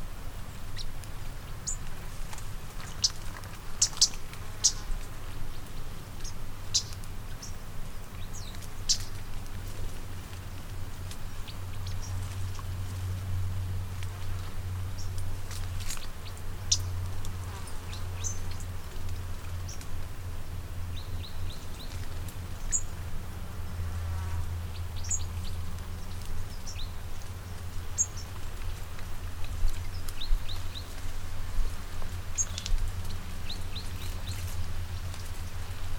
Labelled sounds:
White-crowned Sparrow (Zonotrichia leucophrys)
- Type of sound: call